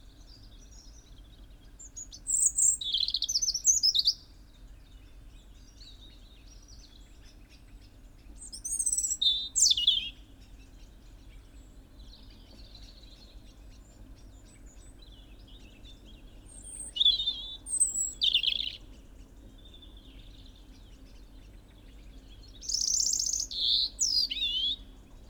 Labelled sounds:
European Robin (Erithacus rubecula)
- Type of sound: song